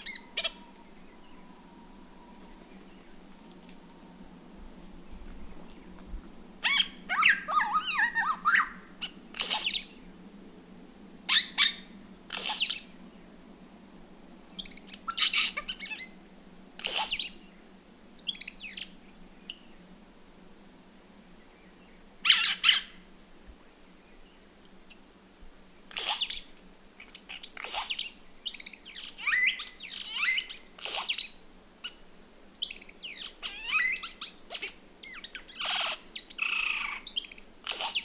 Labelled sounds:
Yellow-rumped Cacique (Cacicus cela)
- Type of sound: song